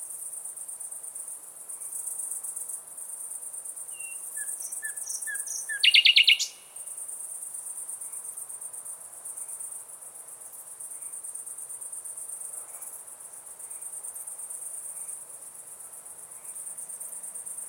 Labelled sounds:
Common Nightingale (Luscinia megarhynchos)
- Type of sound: song